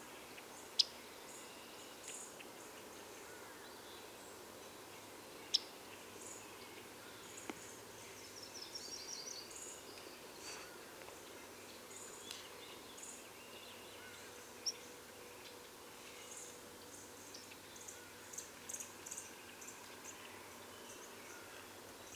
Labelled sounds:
Myrtle Warbler (Setophaga coronata)